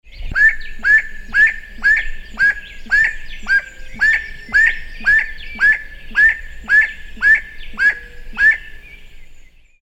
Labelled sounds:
Slaty-breasted Wood Rail (Aramides saracura)
- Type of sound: song
- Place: Ocampos, San Rafael, Itapua, Paraguay
- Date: 2001-10-14